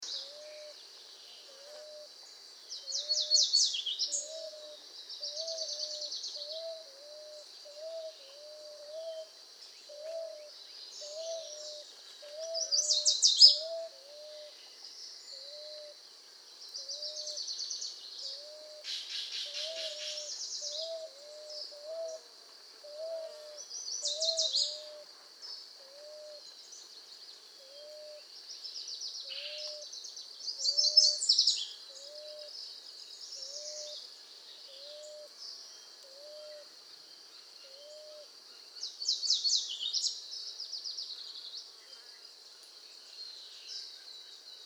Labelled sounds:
Common Ground Dove (Columbina passerina)
- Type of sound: song
- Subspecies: pallescens
- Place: San Bernardino National Wildlife Refuge, Cochise County, Arizona, United States
- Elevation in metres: 1100
- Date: 2022-06-23 09:47